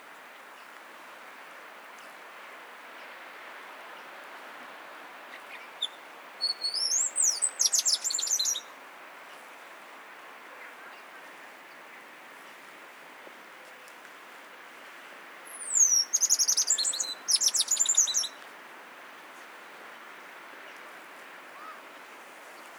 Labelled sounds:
Shiny Cowbird (Molothrus bonariensis)